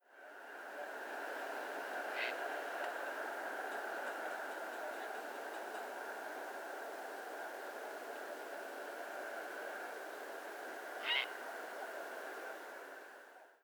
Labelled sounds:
Grey Heron (Ardea cinerea)
- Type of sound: flight call
- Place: Tychy Hetmańska (near Tychy), Tychy, śląskie, Poland
- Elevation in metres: 260
- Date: 2019-09-14 19:55